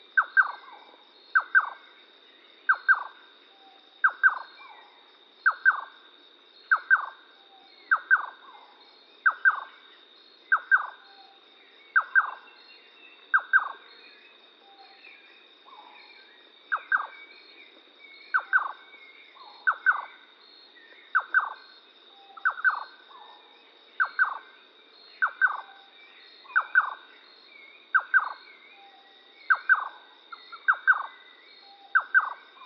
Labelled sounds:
Philippine Nightjar (Caprimulgus manillensis)
- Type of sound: song
- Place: Twin Lakes, Negros Oriental, Central Visayas, Philippines
- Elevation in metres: 900
- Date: 2016-05-17 21:00